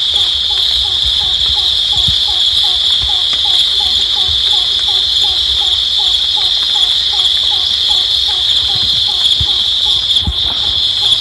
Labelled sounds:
Makira Owl (Athene roseoaxillaris)
- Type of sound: song